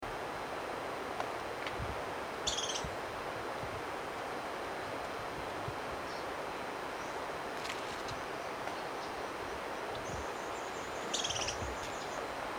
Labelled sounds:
Mottle-cheeked Tyrannulet (Phylloscartes ventralis)
- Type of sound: call
- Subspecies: ventralis
- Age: adult
- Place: Santo Antônio do Pinhal, São Paulo, Brazil
- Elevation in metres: 1100
- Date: 2020-05-14 07:00